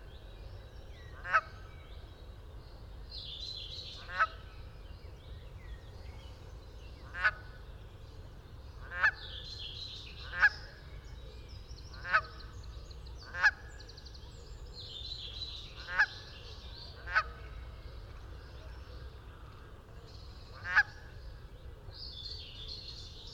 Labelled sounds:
Canada Goose (Branta canadensis)
- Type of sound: call